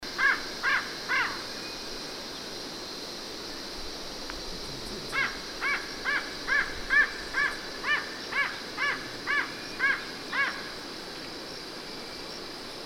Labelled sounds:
White-billed Crow (Corvus woodfordi)
- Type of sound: call
- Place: Chupukama Ridge Guadalcanal 1320m, Solomon Islands
- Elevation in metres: 1320
- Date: 2015-09-13 14:12